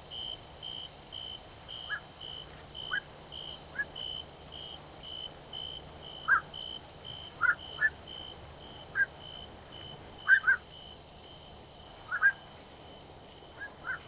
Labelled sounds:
Black-crowned Night Heron (Nycticorax nycticorax)